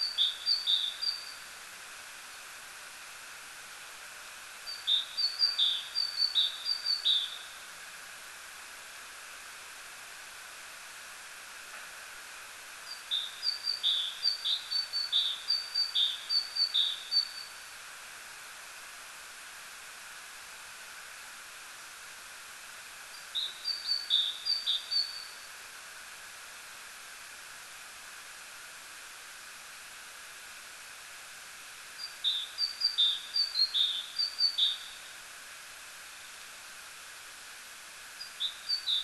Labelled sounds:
Great Tit (Parus major)